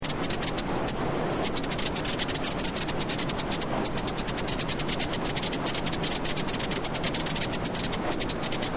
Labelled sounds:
Fulvous Wren (Cinnycerthia fulva)
- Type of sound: alarm call
- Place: Piara, a clearing at 2950 m below Pelechuco, La Paz, Bolivia
- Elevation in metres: 2800
- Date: 1994-01-17 9:30
- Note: Several birds. And some of my pishing